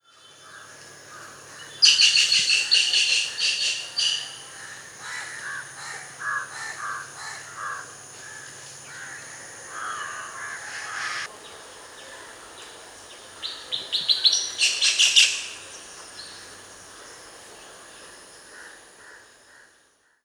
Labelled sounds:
Black-capped Kingfisher (Halcyon pileata)
- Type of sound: flight call
- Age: adult
- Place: Kozhikode, Kozhikode, Kerala, India
- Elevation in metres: 0
- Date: 2021-10-26 09:00